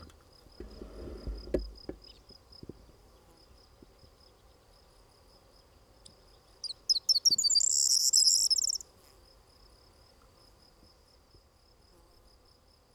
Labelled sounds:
Corn Bunting (Emberiza calandra)
- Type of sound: alarm call, song
- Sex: male
- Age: adult
- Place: Puimoisson, Alpes-de-Haute-Provence, Provence-Alpes-Côte d'Azur, France
- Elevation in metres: 700
- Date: 2020-05-05 16:47
- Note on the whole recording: Amplification 15 db Mâle chanteur